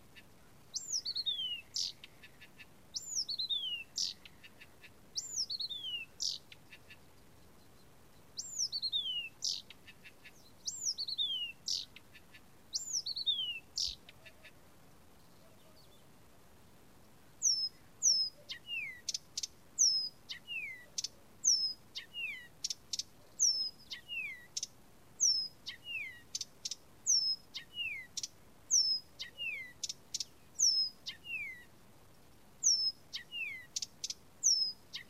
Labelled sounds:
Blyth's Reed Warbler (Acrocephalus dumetorum)
- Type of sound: song